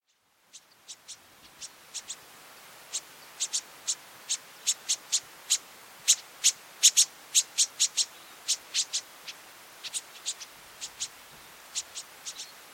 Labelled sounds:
Pearl-breasted Swallow (Hirundo dimidiata)
- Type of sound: call, flight call
- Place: Kap River Nature Reserve, Western District, Eastern Cape, South Africa
- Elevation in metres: 90
- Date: 2021-02-19 12:10
- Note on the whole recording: Family group flying around, with possible feeding of juveniles in the air